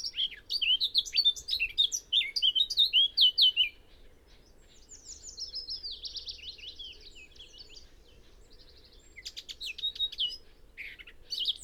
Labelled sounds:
Eurasian Blackcap (Sylvia atricapilla)
- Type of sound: song